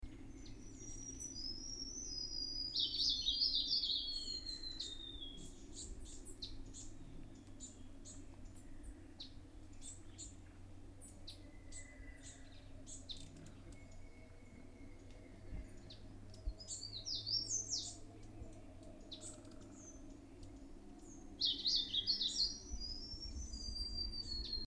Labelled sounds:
Blackish-blue Seedeater (Amaurospiza moesta)
- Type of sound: song
- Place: Monte Alegre, Telêmaco Borba, Paraná, Brazil
- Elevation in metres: 850
- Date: 2012-07-31 07:00
- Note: FNJV 29634 - Casa da Floresta